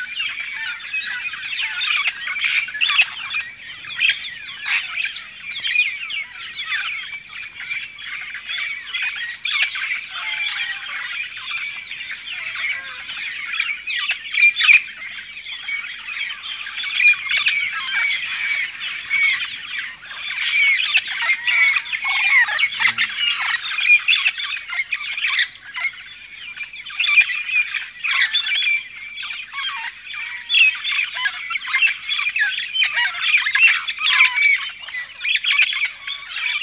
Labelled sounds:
Red-lored Amazon (Amazona autumnalis)
- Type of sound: call